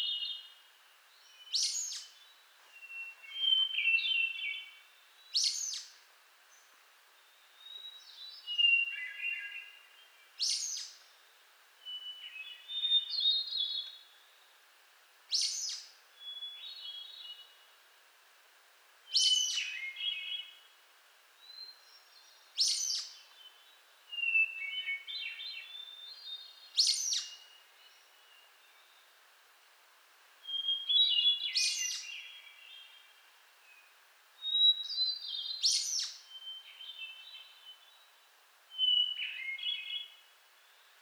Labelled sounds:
Hermit Thrush (Catharus guttatus)